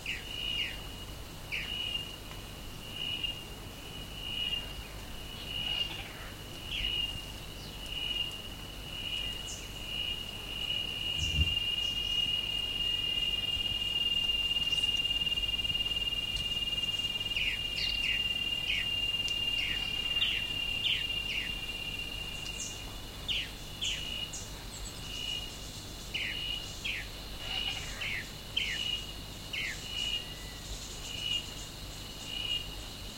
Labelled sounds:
Three-striped Flycatcher (Conopias trivirgatus)
- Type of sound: call